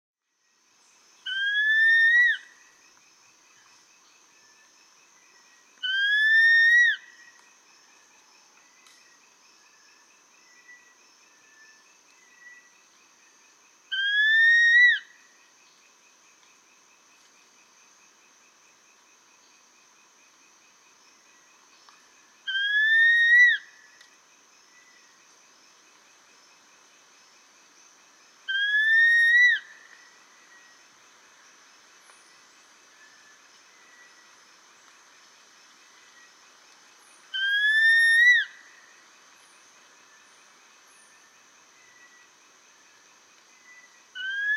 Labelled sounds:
Rufous-tailed Flatbill (Ramphotrigon ruficauda)
- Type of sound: song
- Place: Brownsberg, Brokopondo, Suriname
- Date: 2014-03-20 09:00